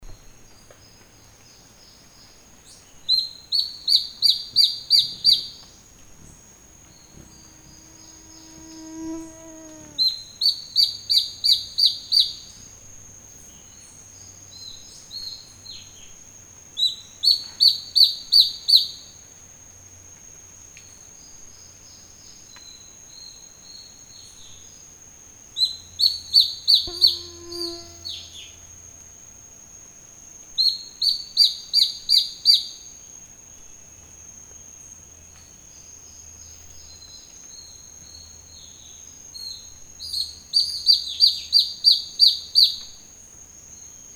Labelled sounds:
Magdalena Antbird (Sipia palliata)
- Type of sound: song
- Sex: female
- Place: Carepa, Antioquia-Finca la Alborada, Colombia
- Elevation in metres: 850
- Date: 2018-02-08 09:00
- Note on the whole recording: Female singing in the background. Also another couple in the distant background